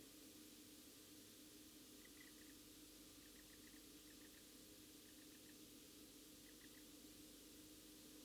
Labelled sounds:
Common Moorhen (Gallinula chloropus)
- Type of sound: nocturnal flight call
- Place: Plaça Vila VNG - Catalunya, Spain
- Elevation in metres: 20
- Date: 2020-05-14 03:03